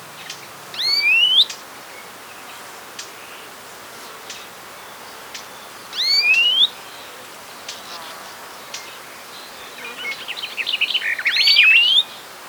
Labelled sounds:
European Greenfinch (Chloris chloris)
- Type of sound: call
- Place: Gedser, Gedser bird observatory and ringing station (GFU), Denmark
- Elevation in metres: 5
- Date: 2016-06-04 13:15